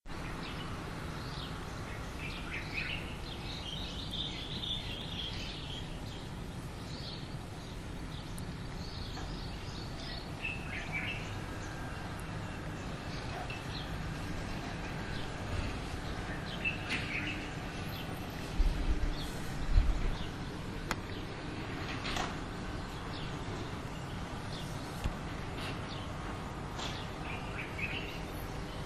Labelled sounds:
White-spectacled Bulbul (Pycnonotus xanthopygos)
- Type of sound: song
- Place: Herzliya Pituach, Israel
- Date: 2011-04-23 8:30